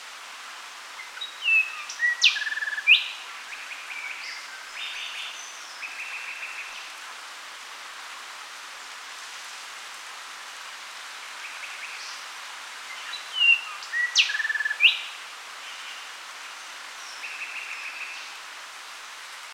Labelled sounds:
Sinaloa Wren (Thryophilus sinaloa)
- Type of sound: call